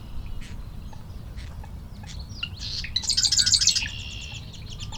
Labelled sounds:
Marsh Wren (Cistothorus palustris)
- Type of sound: song
- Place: Battelle Darby Metro Park - Wetlands, United States
- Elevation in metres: 280
- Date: 2018-05-06 08:55